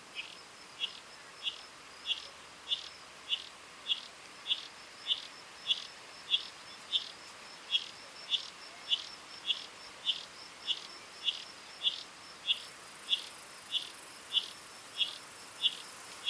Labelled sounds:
Neddicky (Cisticola fulvicapilla)
- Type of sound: call
- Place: Grahamstown, Western District, Eastern Cape, South Africa
- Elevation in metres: 440
- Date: 2016-02-05 09:30
- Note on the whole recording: A bird calling from a small Acacia Karoo tree in the early morning in summer